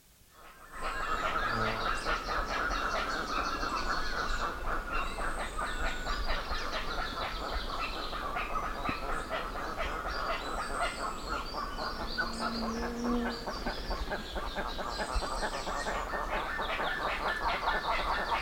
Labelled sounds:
Andean Guan (Penelope montagnii)
- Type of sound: call
- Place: PNN Chingaza, San Fransisco, La Calera, Cundinamarca, Colombia
- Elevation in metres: 2970
- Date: 2003-11-20